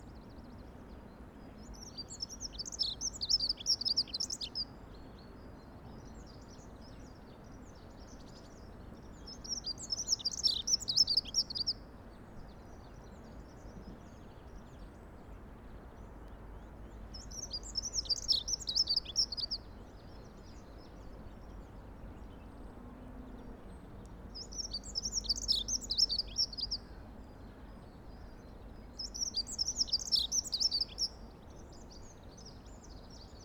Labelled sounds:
Dunnock (Prunella modularis)
- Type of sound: song
- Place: Kreisfreie Stadt Berlin (near Berlin), Berlin, Germany
- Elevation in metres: 70
- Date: 2023-03-01 08:30